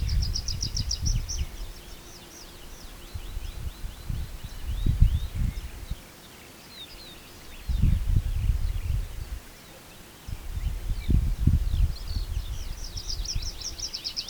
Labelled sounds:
Tree Pipit (Anthus trivialis)
- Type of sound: song